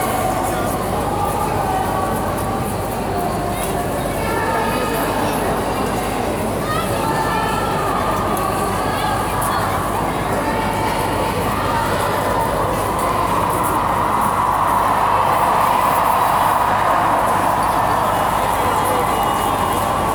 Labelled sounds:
Silver Gull (Chroicocephalus novaehollandiae)
- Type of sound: call